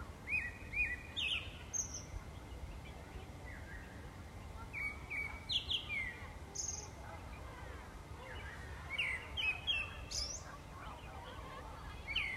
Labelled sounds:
Black-breasted Thrush (Turdus dissimilis)